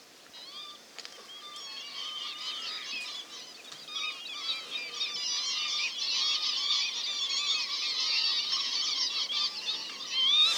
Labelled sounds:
Northern Lapwing (Vanellus vanellus)
- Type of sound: flight call
- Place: Saulgé, Vienne, Aquitaine-Limousin-Poitou-Charentes, France
- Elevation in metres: 130
- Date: 2021-01-17 09:00